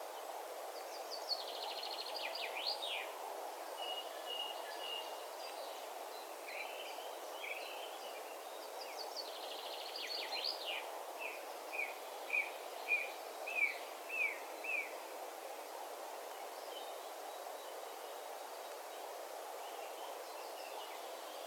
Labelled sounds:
Song Thrush (Turdus philomelos)
- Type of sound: song